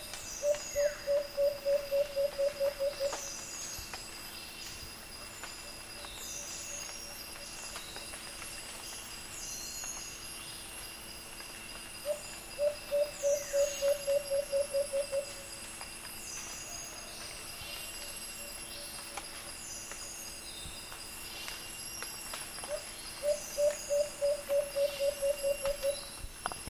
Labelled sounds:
White-eared Brown Dove (Phapitreron leucotis)
- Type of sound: song